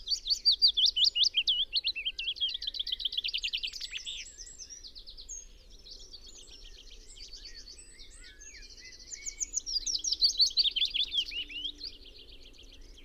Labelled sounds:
Willow Warbler (Phylloscopus trochilus)
- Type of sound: song